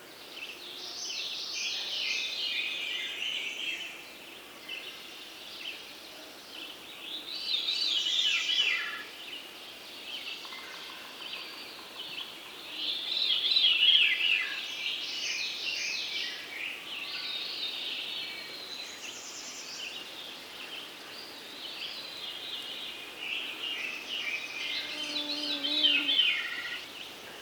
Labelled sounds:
Veery (Catharus fuscescens)
- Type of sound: song